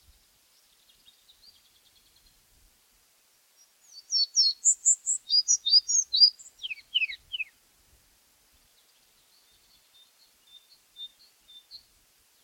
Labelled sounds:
Semicollared Flycatcher (Ficedula semitorquata)
- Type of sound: song